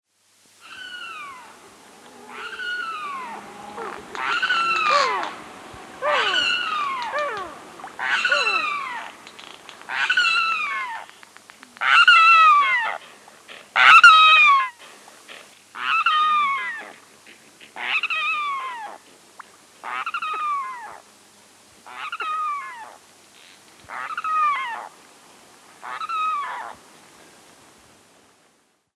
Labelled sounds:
Limpkin (Aramus guarauna)
- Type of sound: song
- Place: Estancia La Verdosa, 25 de Mayo, Buenos Aires, Argentina
- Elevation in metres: 25
- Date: 2001-10-20